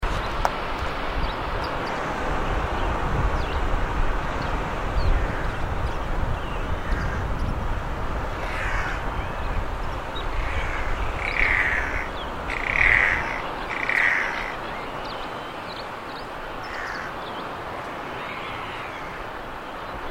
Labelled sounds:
Nihoa Finch (Telespiza ultima)
- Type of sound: song
- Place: Nihoa Island, Hawaii, United States
- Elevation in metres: 90
- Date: 2011-09-14 07:30
- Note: Very soft songs from an adult male perched on ground. Hard to hear amidst all the seabirds